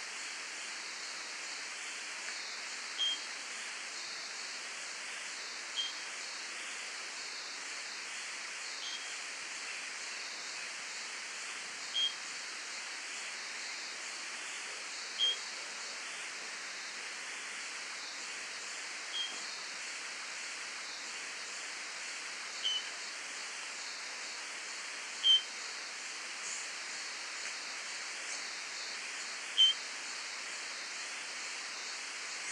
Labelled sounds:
Fiery-capped Manakin (Machaeropterus pyrocephalus)
- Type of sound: song